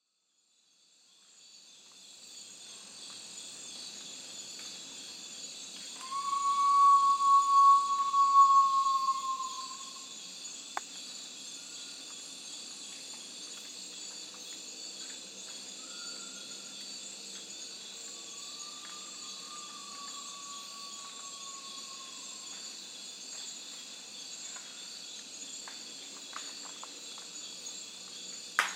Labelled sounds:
Philippine Megapode (Megapodius cumingii)
- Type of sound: song
- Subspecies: gilbertii
- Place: Sulawesi: Tangkoko lowlands, Indonesia
- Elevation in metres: 30
- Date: 2018-05-05 03:00